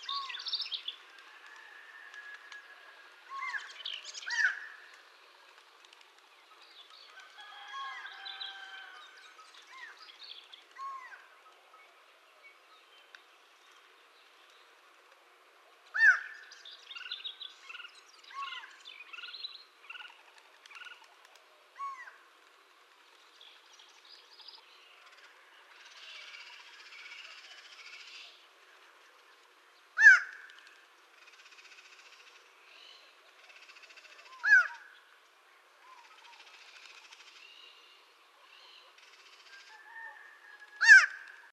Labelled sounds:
Sinaloa Crow (Corvus sinaloae)
- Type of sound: call